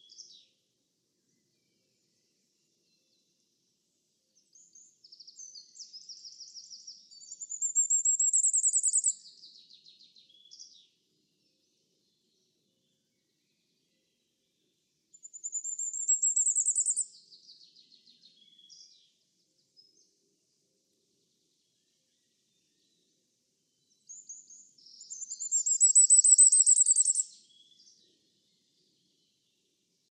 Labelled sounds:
Common Firecrest (Regulus ignicapilla)